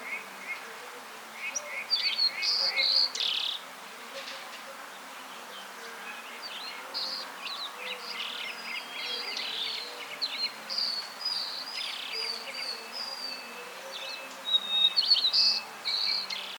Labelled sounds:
White-crowned Sparrow (Zonotrichia leucophrys)
- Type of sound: song